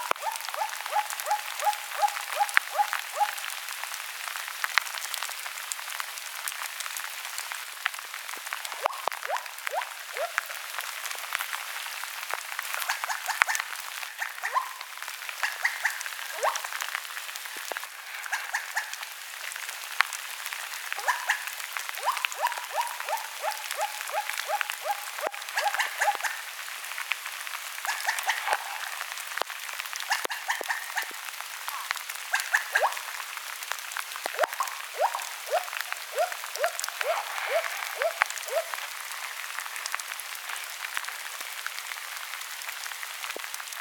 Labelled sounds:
Black-throated Huet-huet (Pteroptochos tarnii)
- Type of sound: call